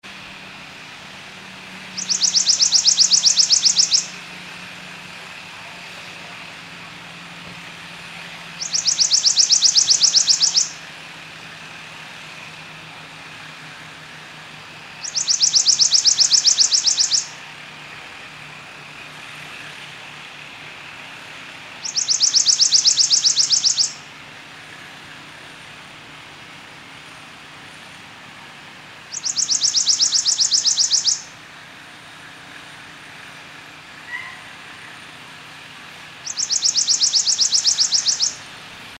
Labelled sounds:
Chipping Sparrow (Spizella passerina)
- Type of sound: song
- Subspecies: passerina
- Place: Cades Cove, Great Smoky Mountains National Park, Tennessee, United States
- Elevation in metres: 1100
- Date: 2011-06-29
- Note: In the campground so some background noise